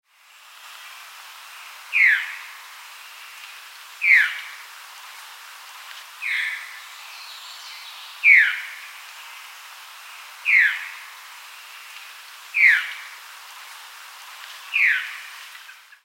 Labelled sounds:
Veery (Catharus fuscescens)
- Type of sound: call
- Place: Backus Woods, Port Rowan, Regional Municipality of Haldimand-Norfolk, Ontario, Canada
- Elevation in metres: 200
- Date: 2013-07-13 18:00